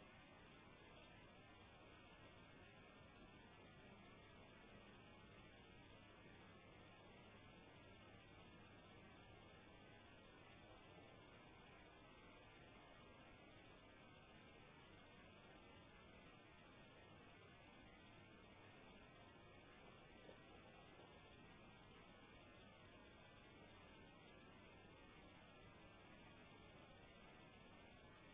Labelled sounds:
Blakiston's Fish Owl (Bubo blakistoni)
- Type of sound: duet